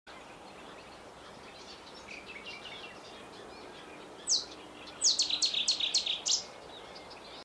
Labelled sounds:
Cetti's Warbler (Cettia cetti)
- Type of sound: song
- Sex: male
- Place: charca de diego puertas, los palacios, sevilla, andalucía, Spain
- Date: 2015-05-20
- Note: Esta charca fue causada por unas estracciones de grava que pusieron al descubierto una surgencia de agua. El lugar, posteriormente, fue colonizado por un gran tarajal y se formó una colonia de ardéidos, sobre todo Bubulcu Ibis, Nicticorax Nicticorax y Egretta Garzetta. Antaño la charca estaba rodeada de olivares y viñedos donde habitaba una gran población de Cercotrichas Galactotes, pero hoy día esos cultivos han sido sustituídos por algodón sobre todo. Además han aparecido casas y chalés en la zona dando como resultado una degradación del entorno